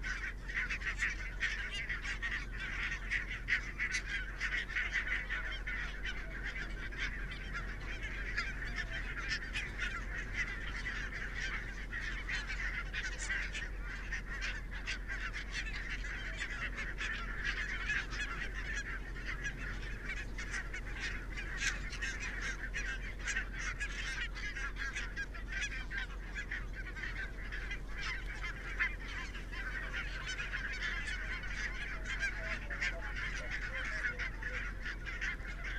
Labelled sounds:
Barnacle Goose (Branta leucopsis)